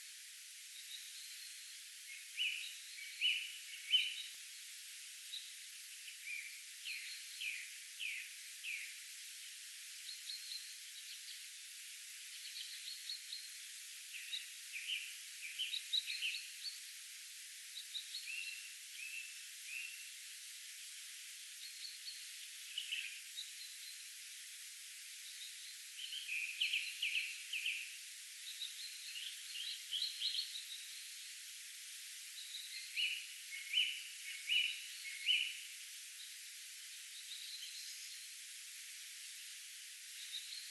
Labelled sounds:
Song Thrush (Turdus philomelos)
- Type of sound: song